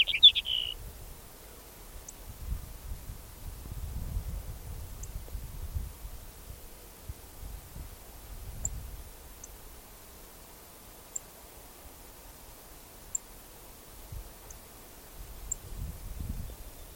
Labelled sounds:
Sagebrush Sparrow (Artemisiospiza nevadensis)
- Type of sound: call, song
- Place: Wyoming (near Boulder), Sublette County, Wyoming, United States
- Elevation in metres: 2200
- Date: 2017-06-03 10:42
- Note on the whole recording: Recording Modified: No Habitat: Wyoming Sagebrush Behavior: Recently fledged nest and fledglings in area. Calling in between song. Plumage: Adult Sex: Male